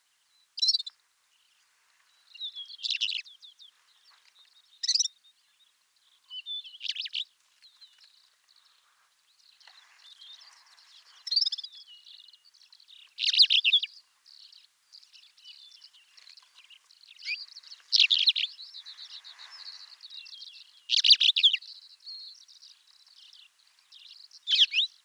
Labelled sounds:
Pied Wheatear (Oenanthe pleschanka)
- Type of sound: subsong
- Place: Bayingolin Mongol Autonomous Prefecture, Xinjiang, China
- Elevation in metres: 950
- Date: 2018-05-21 08:00